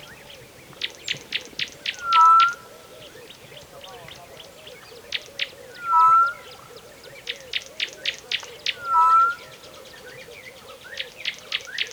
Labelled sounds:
Tropical Boubou (Laniarius major)
- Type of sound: call, song
- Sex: female, male
- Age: adult
- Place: West Kochia (near Homa Bay), Rangwe, Homa Bay County, Kenya
- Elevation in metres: 1300
- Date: 2023-06-01 07:30